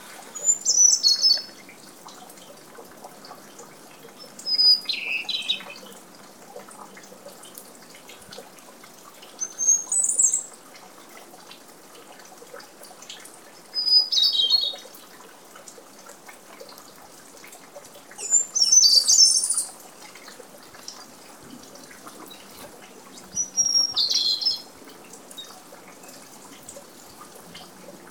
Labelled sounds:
Black-billed Nightingale-Thrush (Catharus gracilirostris)
- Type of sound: song
- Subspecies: gracilirostris
- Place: Copey, Dota, San Jose - Paraiso Quetzal Lodge, Cerro de Muerte Highlands, Costa Rica
- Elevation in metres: 2300
- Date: 2019-07-23 12:00